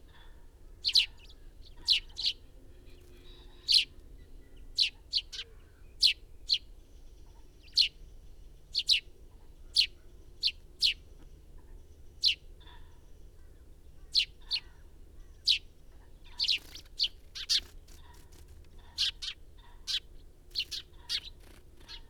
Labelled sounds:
Eurasian Tree Sparrow (Passer montanus)
- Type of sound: call